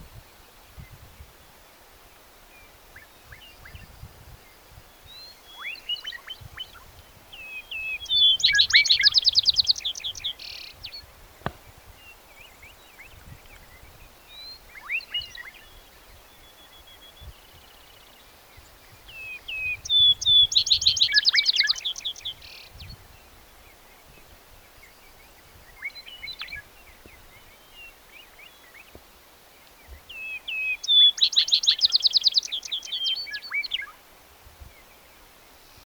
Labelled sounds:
Vesper Sparrow (Pooecetes gramineus)
- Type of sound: song